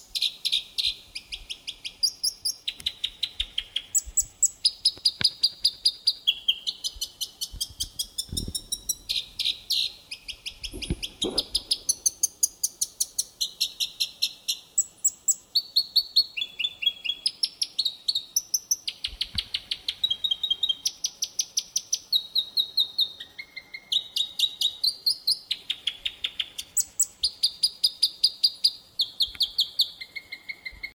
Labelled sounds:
South Island Robin (Petroica australis)
- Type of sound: song